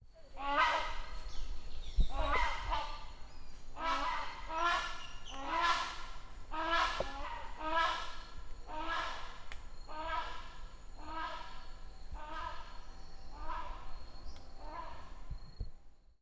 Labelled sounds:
Rhinoceros Hornbill (Buceros rhinoceros)
- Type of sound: flight call
- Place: Taman Negara National Park, Pahang, Malaysia
- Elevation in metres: 110
- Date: 2022-12-18 15:00